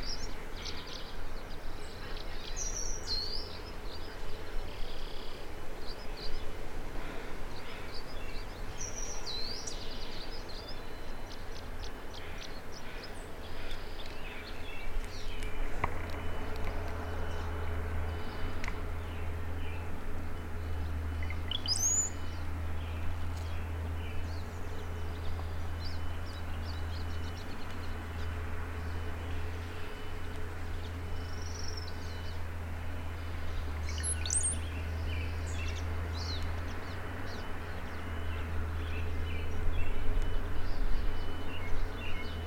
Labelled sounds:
Brown-headed Cowbird (Molothrus ater)
- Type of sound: song
- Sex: male
- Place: Swan Lake, Victoria, Vancouver Island, BC, Canada
- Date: 2013-05-01 09:01